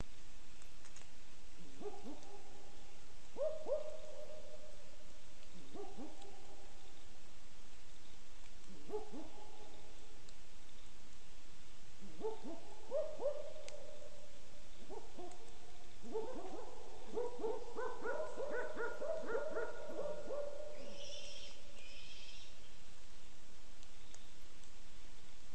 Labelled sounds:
Barking Owl (Ninox connivens)
- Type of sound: duet
- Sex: female, male
- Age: adult
- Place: Daylesford Victoria, Australia
- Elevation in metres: 400
- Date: 2020-07-12 17:30
- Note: This is a call of owls mating at dusk close to the tree that would subsequently be used for breeding, a week or so later. The female gives a rabbit like squeal at end of mating. Recorded on a Wildlife Acoustics song meter. The habitat is eucalyptus forest opposite open woodland and farmland